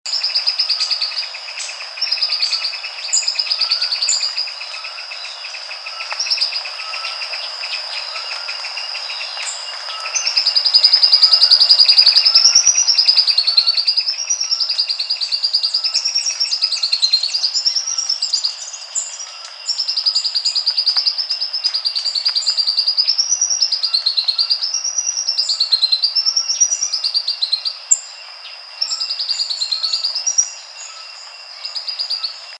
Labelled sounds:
Blue-headed Sunbird (Cyanomitra alinae)
- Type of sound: song
- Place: Buhoma2, Bwindi Impenetrable Forest, Uganda
- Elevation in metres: 1500
- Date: 2012-09-06 10:00
- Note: Response to playback of XC113280